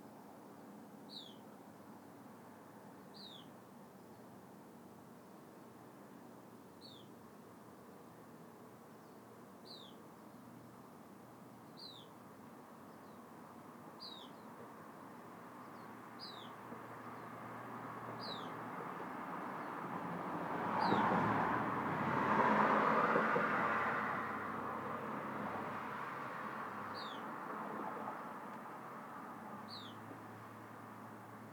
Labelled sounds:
Black Phoebe (Sayornis nigricans)
- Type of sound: call